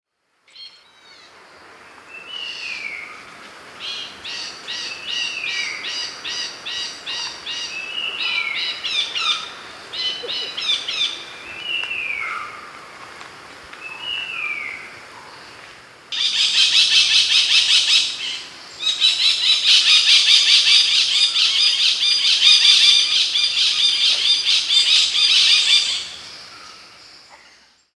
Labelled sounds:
Layard's Parakeet (Psittacula calthrapae)
- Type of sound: call
- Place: Kandy, Sri Lanka
- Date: 2003-01-03